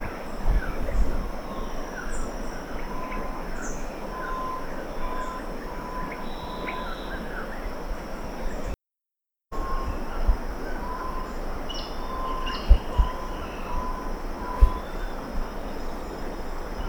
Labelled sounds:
Black Tinamou (Tinamus osgoodi)
- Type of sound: call, song
- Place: Wildsumaco, 5km NW Guagua Sumaco, Napo, Ecuador
- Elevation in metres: 1400
- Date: 2014-02-16 18:30
- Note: Very clear tinamou-like whistles at dusk near the lodge. Some colleagues identify it as Black Tinamou but others think it might be White-fronted Capuchin Monkey. I don't know what it is, I have not heard it before, but it is very distinct. It was slowly moving away from us, so it did not feel like a monkey. The recording consists of 2 cuts which are 2 "songs". The exact same "song" was repeated about every 2 minutes. The first note (unfortunately not well audible on the recording) was higher and was directly followed by a lower note, very distinct